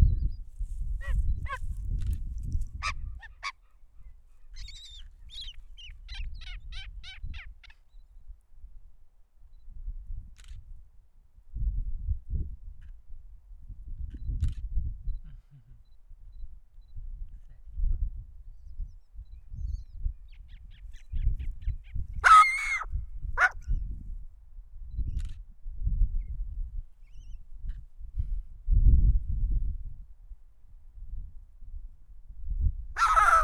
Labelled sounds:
Brown Skua (Stercorarius antarcticus)